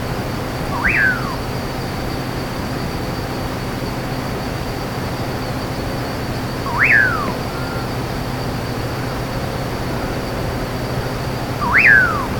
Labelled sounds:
Pauraque (Nyctidromus albicollis)
- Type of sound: song
- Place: Quintana Roo, Coba Ruins, Mexico
- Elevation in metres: 20
- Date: 1989-02-20